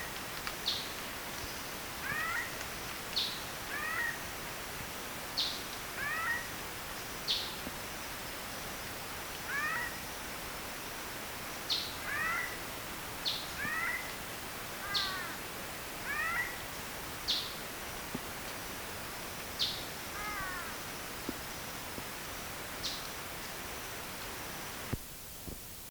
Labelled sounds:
Variable Antshrike (Thamnophilus caerulescens)
- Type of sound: call